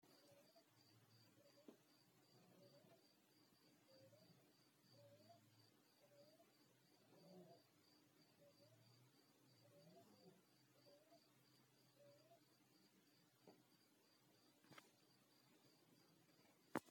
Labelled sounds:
Brown Hawk-Owl (Ninox scutulata)
- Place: Tikarpada, Angul, Odisha, India
- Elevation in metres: 70
- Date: 2021-01-31 01:30
- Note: Probably an owl species? Sounds like a dove, too, but, in the middle of the night?